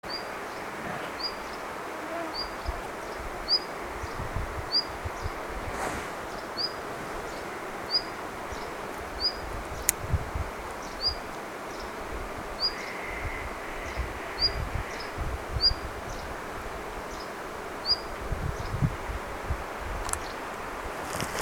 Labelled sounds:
Red-flanked Bluetail (Tarsiger cyanurus)
- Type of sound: alarm call
- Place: Momskiy Natsional'nyy Ulus, Sakha Republic, Russian Federation
- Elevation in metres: 340
- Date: 2018-07-10 08:30